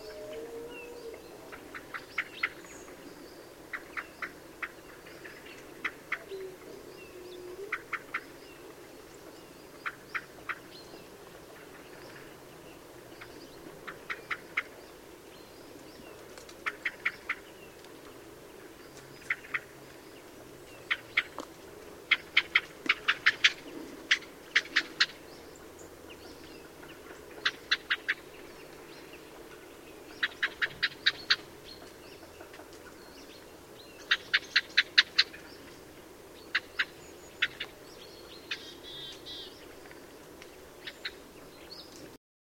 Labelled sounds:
Common Blackbird (Turdus merula)
- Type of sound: alarm call